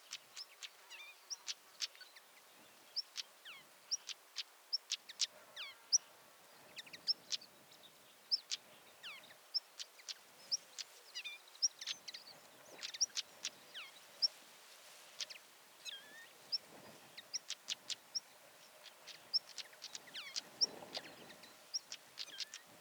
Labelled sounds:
European Stonechat (Saxicola rubicola)
- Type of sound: alarm call
- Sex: male
- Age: adult
- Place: Gatteville-le-Phare, Manche, Normandie, France
- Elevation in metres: 0
- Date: 2020-05-17 10:00